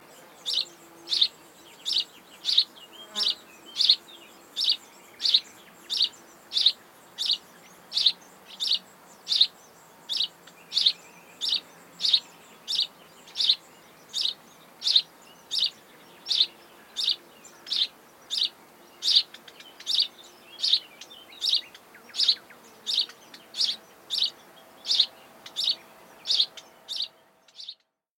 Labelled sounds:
Eurasian Tree Sparrow (Passer montanus)
- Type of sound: call
- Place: Bas-Vully, See, Fribourg, Switzerland
- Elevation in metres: 440
- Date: 2018-05-21 10:30
- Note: same ind. as XC416232